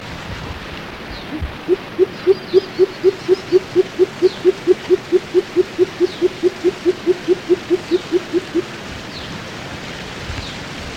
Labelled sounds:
Kai Coucal (Centropus spilopterus)
- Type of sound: song
- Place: Kai Besar, close to the village of Elat, Indonesia
- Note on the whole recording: Previously published on AVoCet as AV4947. Certainty: 100%. ID determined by: seen. GPS: Estimate from Google Earth. Habitat: in severely degraded scrubby habitat. Narration sounds slow. Recorded Mar 1998